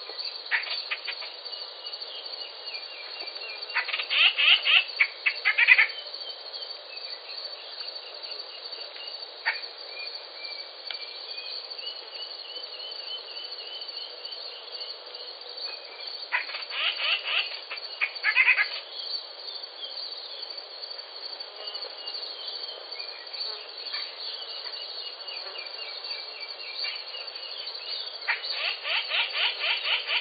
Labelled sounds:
Grey-olive Greenbul (Phyllastrephus cerviniventris)
- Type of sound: song